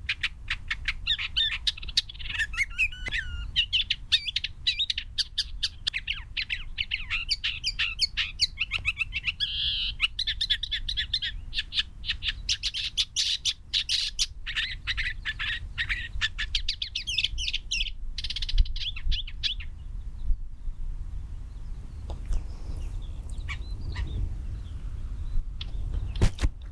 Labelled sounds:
Thick-billed Warbler (Arundinax aedon)
- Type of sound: song